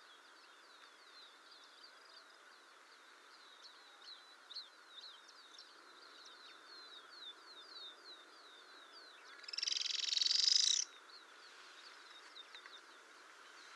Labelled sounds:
Austral Canastero (Asthenes anthoides)
- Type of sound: song
- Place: Northern Tierra del Fuego, XII Región, Chile
- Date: 2018-12-12 08:30